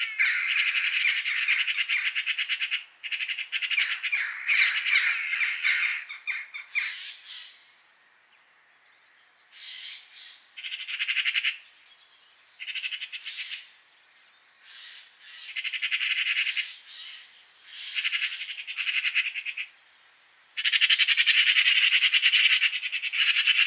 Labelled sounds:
Eurasian Magpie (Pica pica)
- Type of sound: alarm call